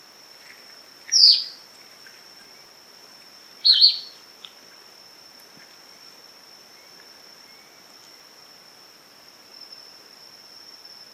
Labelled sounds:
Greenish Elaenia (Myiopagis viridicata)
- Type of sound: call, song
- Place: Fazenda Grotão, Planaltina, Brasilia, Distrito Federal, Brazil
- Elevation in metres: 1000
- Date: 2022-04-09 16:03